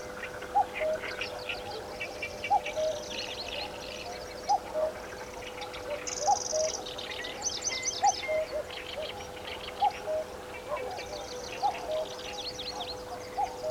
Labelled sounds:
Pallas's Grasshopper Warbler (Helopsaltes certhiola)
- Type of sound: song